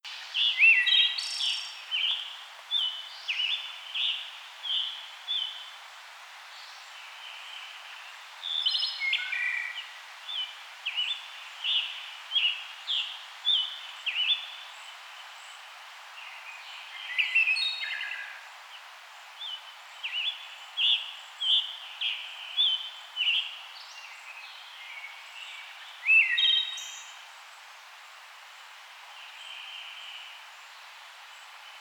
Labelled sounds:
Wood Thrush (Hylocichla mustelina)
- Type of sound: song
- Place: Crow's Nest Natural Area Preserve, Stafford County, Virginia, United States
- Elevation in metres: 40
- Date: 2017-05-14 14:10
- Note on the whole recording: Field Number: VA2017 JRS 07